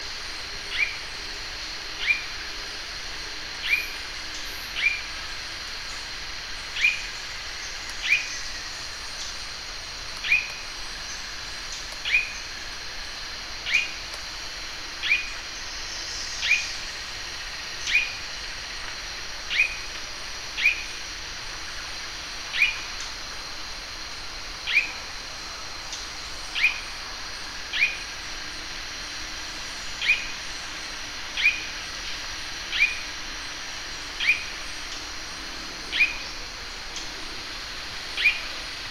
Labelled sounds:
Blue-rumped Manakin (Lepidothrix isidorei)